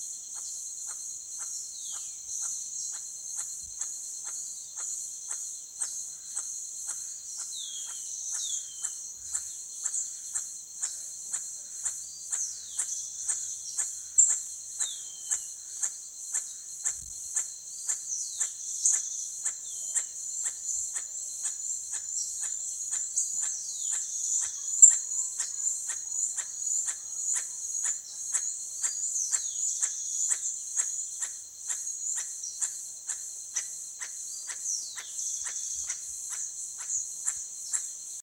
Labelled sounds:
Moustached Puffbird (Malacoptila mystacalis)
- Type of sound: song